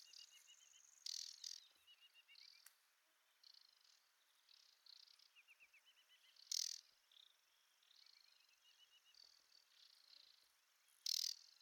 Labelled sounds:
Aquatic Warbler (Acrocephalus paludicola)
- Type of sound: song